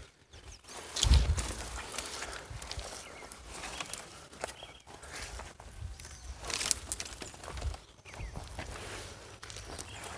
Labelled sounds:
Creamy-bellied Thrush (Turdus amaurochalinus)
- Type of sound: call